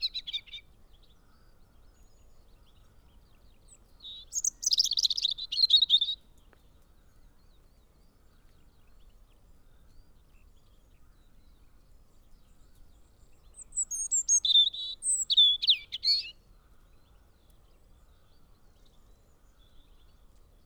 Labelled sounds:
European Robin (Erithacus rubecula)
- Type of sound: song